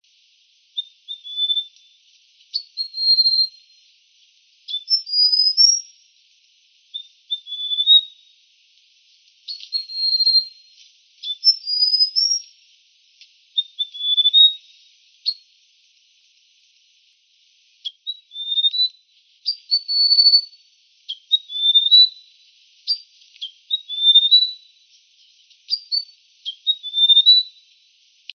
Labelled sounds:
Mountain Tailorbird (Phyllergates cucullatus)
- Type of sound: song
- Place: XiangBishan GuangDong Province, China
- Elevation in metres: 900
- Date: 2008-06-14 10:00